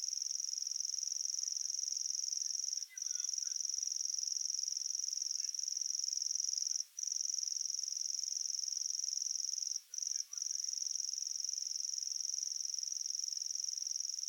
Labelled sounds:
Common Grasshopper Warbler (Locustella naevia)
- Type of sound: song